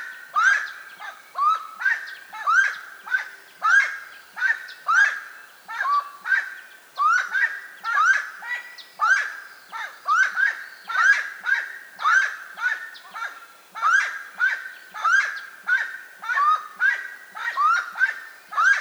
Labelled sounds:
Slaty-breasted Wood Rail (Aramides saracura)